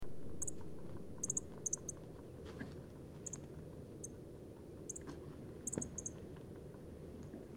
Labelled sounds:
Dark-eyed Junco (Junco hyemalis)
- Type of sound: call
- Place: South Llano River State Park, Junction, Kimble, Texas, United States
- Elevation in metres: 550
- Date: 2015-11-08 08:30